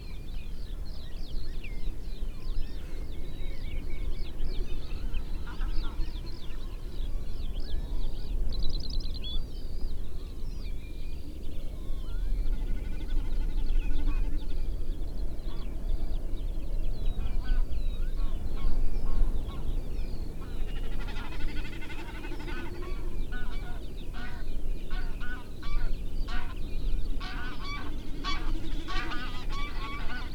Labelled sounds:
Common Snipe (Gallinago gallinago)
- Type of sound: song